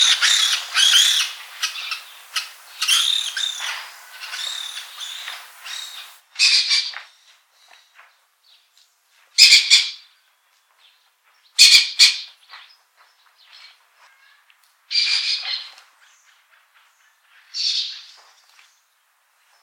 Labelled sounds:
Lesser Kestrel (Falco naumanni)
- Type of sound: flight call
- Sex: female, male
- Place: Saint-Pons-de-Mauchiens, Hérault, Languedoc-Roussillon Midi-Pyrénées, France
- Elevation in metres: 120
- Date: 2017-04-11 19:00